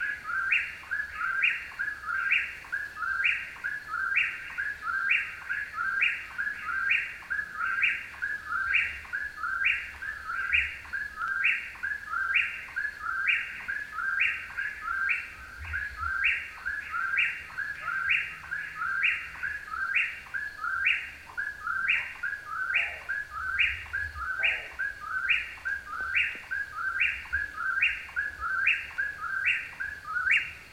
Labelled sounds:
Eastern Whip-poor-will (Antrostomus vociferus)